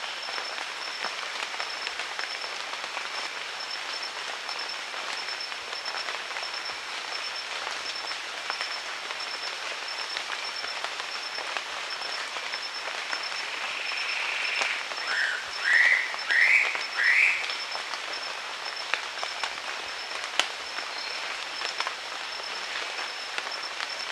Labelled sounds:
Cryptic Treehunter (Cichlocolaptes mazarbarnetti)